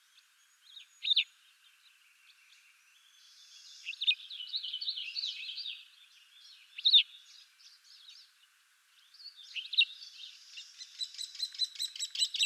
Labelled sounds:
Cassin's Finch (Haemorhous cassinii)
- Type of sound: call